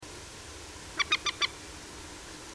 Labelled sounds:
Common Moorhen (Gallinula chloropus)
- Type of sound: flight call
- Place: Kallerö, Östhammar, Uppland, Sweden
- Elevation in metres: 10
- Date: 2015-04-28 03:02
- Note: Migration during night